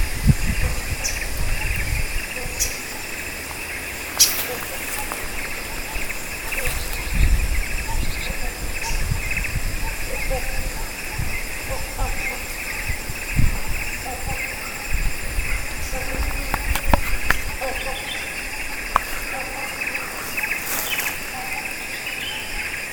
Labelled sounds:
Rhinoceros Hornbill (Buceros rhinoceros)
- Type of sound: call